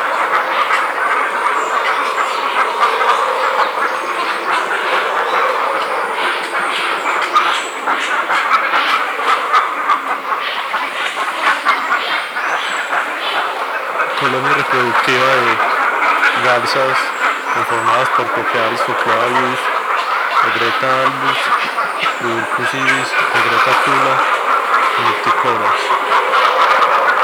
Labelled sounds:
Boat-billed Heron (Cochlearius cochlearius)
- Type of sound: call